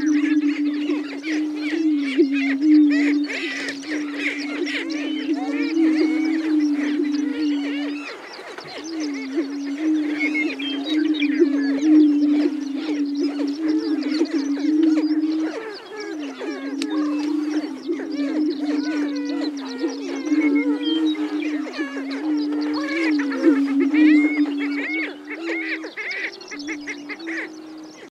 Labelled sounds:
Greater Prairie Chicken (Tympanuchus cupido)
- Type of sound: call